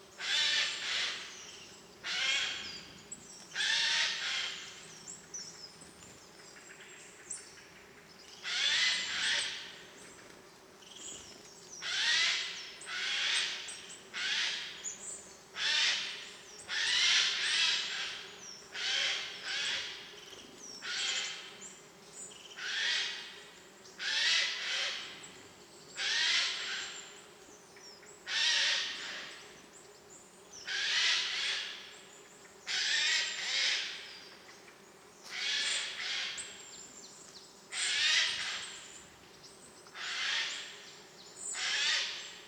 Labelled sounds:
Eurasian Jay (Garrulus glandarius)
- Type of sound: call